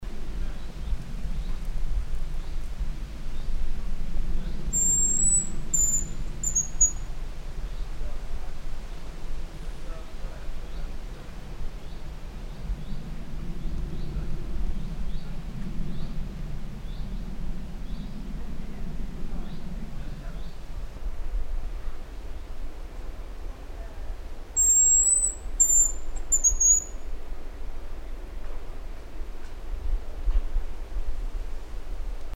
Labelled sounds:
Hazel Grouse (Tetrastes bonasia)
- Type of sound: song
- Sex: male
- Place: Akcja Siemianowka Bird Ringing Station (near Siemianowka), Podlaskie Voivodeship, Poland
- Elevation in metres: 150
- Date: 2014-08-23 12:30